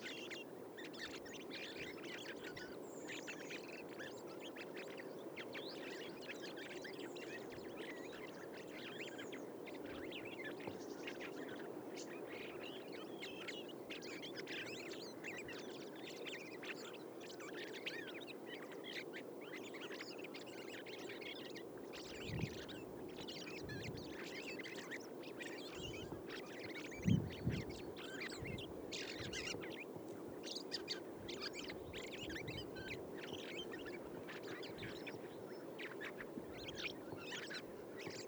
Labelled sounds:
Fieldfare (Turdus pilaris)